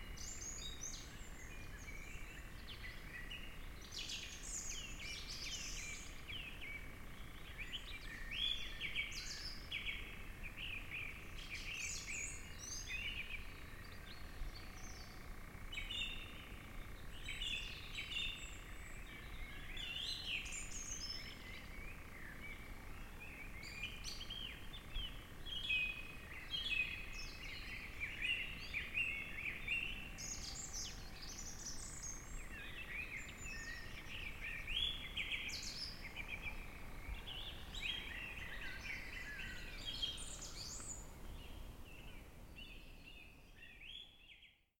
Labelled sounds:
European Nightjar (Caprimulgus europaeus)
- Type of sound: song